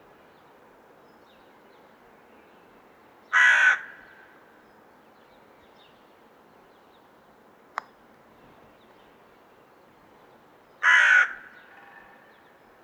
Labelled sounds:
Hooded Crow (Corvus cornix)
- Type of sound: call